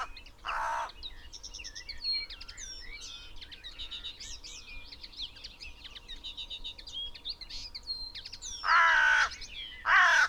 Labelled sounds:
Carrion Crow (Corvus corone)
- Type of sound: call